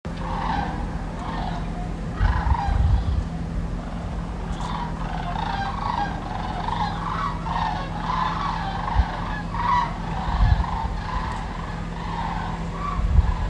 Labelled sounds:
Sandhill Crane (Antigone canadensis)
- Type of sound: call, flight call
- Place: Burlington, Chittenden County, Vermont, United States
- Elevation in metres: 70
- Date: 2020-11-21 10:20